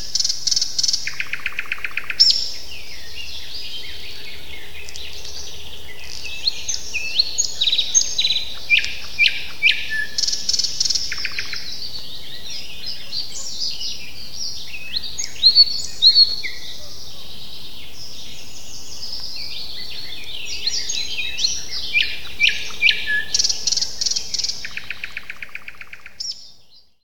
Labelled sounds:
Thrush Nightingale (Luscinia luscinia)
- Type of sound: song